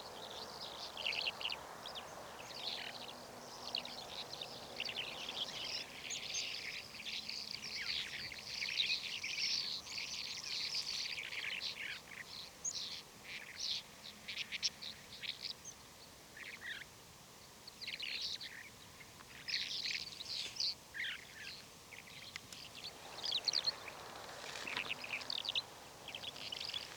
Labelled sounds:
Calandra Lark (Melanocorypha calandra)